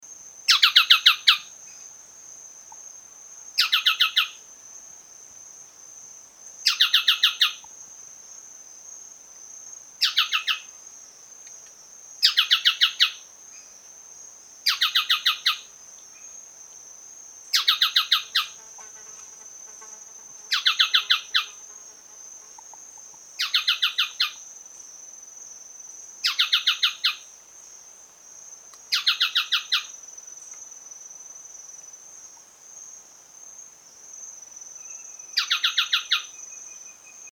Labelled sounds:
Choco Tapaculo (Scytalopus chocoensis)
- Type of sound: song
- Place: Cerro Pirre (ridge), Panama
- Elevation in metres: 1100
- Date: 2016-12-14